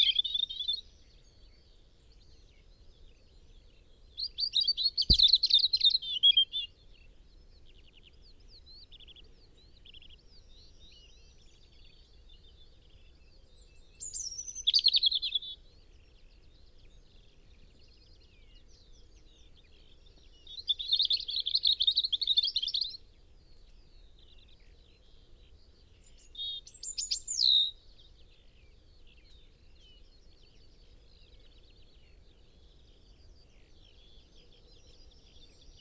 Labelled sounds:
European Robin (Erithacus rubecula)
- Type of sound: song